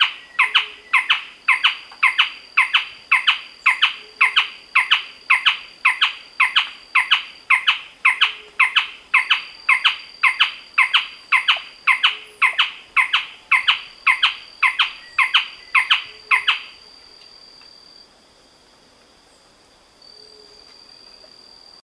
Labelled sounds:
Long-tailed Tapaculo (Scytalopus micropterus)
- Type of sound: song